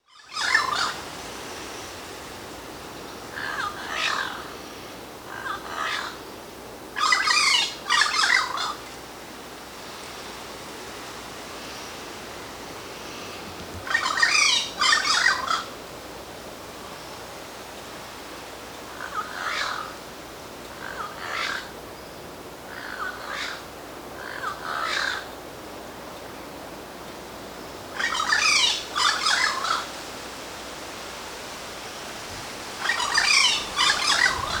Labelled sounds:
Cuban Crow (Corvus nasicus)
- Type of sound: call
- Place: Cabo San Antonio - Cuba, Cuba
- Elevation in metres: 10
- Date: 2015-12-25 10:30